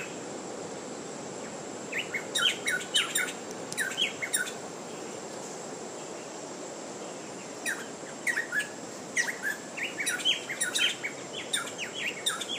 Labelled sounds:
Polynesian Wattled Honeyeater (Foulehaio carunculatus)